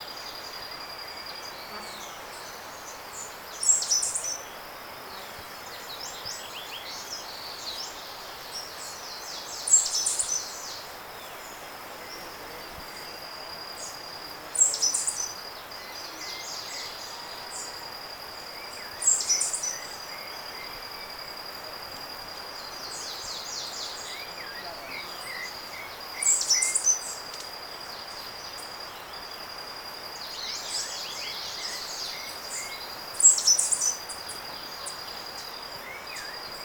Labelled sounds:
Black-faced Grassquit (Melanospiza bicolor)
- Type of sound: song
- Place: Bosque La Meseta, Vereda San José de Suaita, Suaita, Santander, Colombia
- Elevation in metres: 1800
- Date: 2014-07-03 10:10
- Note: Reference: 1846